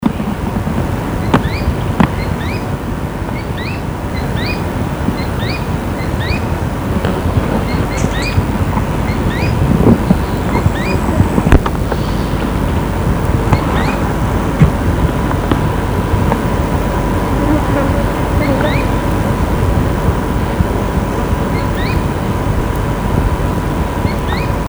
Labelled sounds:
Azara's Spinetail (Synallaxis azarae)
- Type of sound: Song
- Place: Parque Nac. Calilegua, Jujuy, Argentina
- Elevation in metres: 1250
- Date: 2002-08-05 10:30